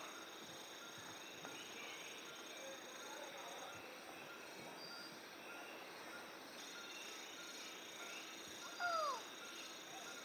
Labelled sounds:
Collared Forest Falcon (Micrastur semitorquatus)